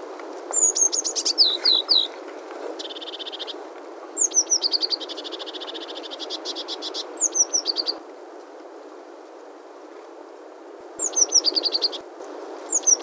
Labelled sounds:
Azure Tit (Cyanistes cyanus)